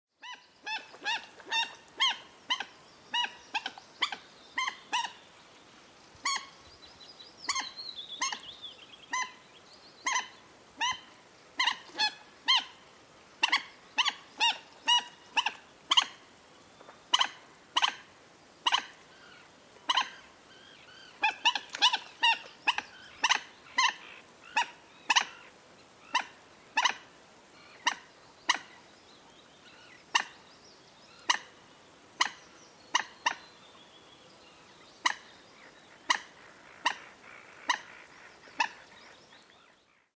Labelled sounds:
Common Moorhen (Gallinula chloropus)
- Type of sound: call
- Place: Konnunsuo, Lappeenranta, South Karelia, Finland
- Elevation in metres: 50
- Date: 2014-05-20